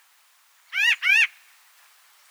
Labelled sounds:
Pinyon Jay (Gymnorhinus cyanocephalus)
- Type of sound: call
- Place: Medano-Zapata Ranch, Colorado, United States
- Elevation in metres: 2400
- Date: 2015-03-20 17:06
- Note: One of two birds in an apparent pair, observed tapping each other's bills